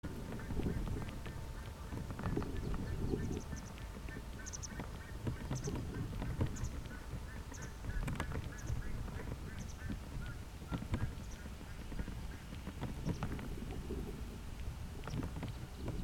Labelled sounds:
White Wagtail (Motacilla alba)
- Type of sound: call
- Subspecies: lugens
- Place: Noglikskiy Rayon, Sakhalin Oblast, Russian Federation
- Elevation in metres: 10
- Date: 2018-07-19 08:00